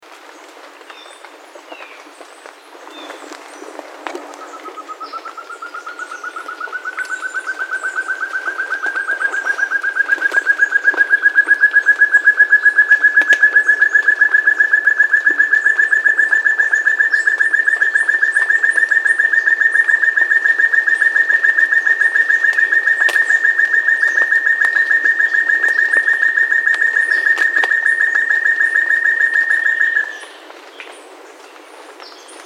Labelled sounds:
Barred Antthrush (Chamaeza mollissima)
- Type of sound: song
- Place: Napo, Ecuador
- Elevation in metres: 1500
- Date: 2014-07-11 09:30